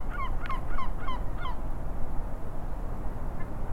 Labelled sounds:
Yellow-legged Gull (Larus michahellis)
- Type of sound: alarm call, call
- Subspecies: atlantis
- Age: adult
- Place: Punta del Hidalgo (La Laguna), Tenerife, Canary Islands, Spain
- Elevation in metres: 30
- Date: 2024-01-26 17:30
- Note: The bird was perched close to my position, and other individuals were active around